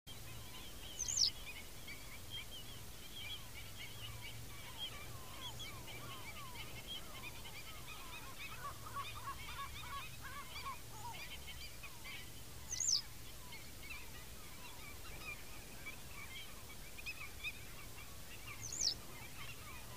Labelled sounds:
Western Yellow Wagtail (Motacilla flava)
- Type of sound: call
- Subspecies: iberiae
- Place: salinas de bonanza, sanlúcar de barrameda, cádiz, andalucía, Spain
- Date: 2016-06-18